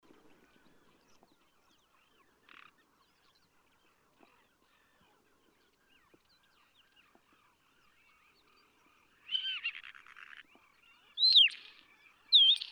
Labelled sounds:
Isabelline Wheatear (Oenanthe isabellina)
- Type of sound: song
- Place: Telmen Nuur, Mongolia
- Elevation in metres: 2170
- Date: 2013-05-26 06:41
- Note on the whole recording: background possible Alauda arvensis